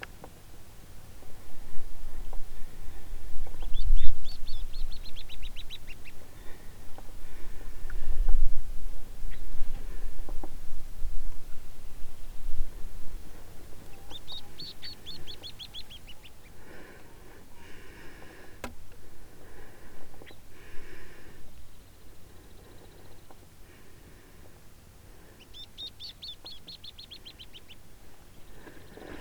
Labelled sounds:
Straight-billed Earthcreeper (Ochetorhynchus ruficaudus)
- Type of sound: dawn song
- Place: Caracolo, La Paz, Bolivia
- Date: 2005-12-11
- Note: track ruficaudusT647